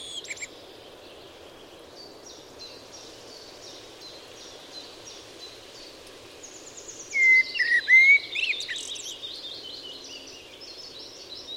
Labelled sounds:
Common Blackbird (Turdus merula)
- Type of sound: song